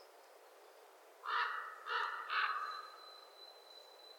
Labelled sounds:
Northern Raven (Corvus corax)
- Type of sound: call
- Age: adult
- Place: Hoenderloo, Apeldoorn, Gelderland, Netherlands
- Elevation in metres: 90
- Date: 2021-04-21 14:58